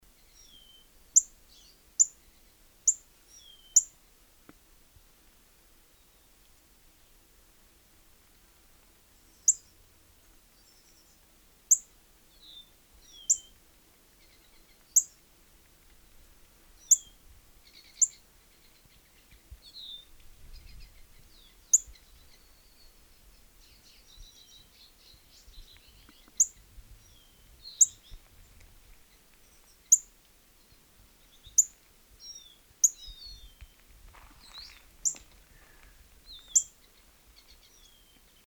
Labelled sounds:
Northern Cardinal (Cardinalis cardinalis)
- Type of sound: call
- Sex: female
- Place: Montosa Canyon, Santa Cruz County, Arizona, United States
- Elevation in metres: 1400
- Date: 2016-02-28 12:19
- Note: Recorded in desert riparian vegetation (hackberry-oak) along a creek